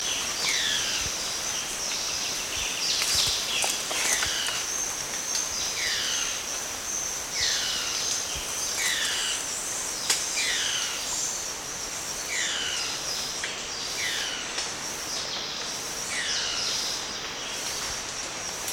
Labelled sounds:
White-plumed Antbird (Pithys albifrons)
- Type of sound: call
- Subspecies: albifrons
- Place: Rio Grande area, Bolivar 100 -, Venezuela
- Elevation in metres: 400
- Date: 1994-02-13